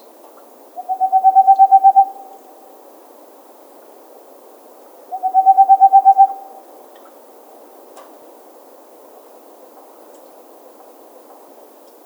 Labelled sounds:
Boreal Owl (Aegolius funereus)
- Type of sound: song